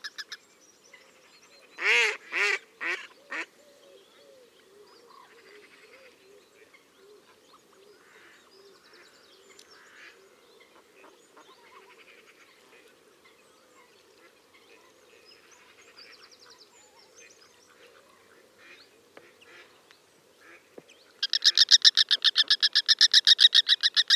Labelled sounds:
Common Tern (Sterna hirundo)
- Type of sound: call